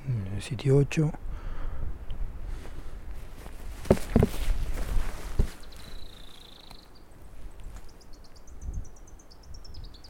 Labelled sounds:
Buff-winged Cinclodes (Cinclodes fuscus)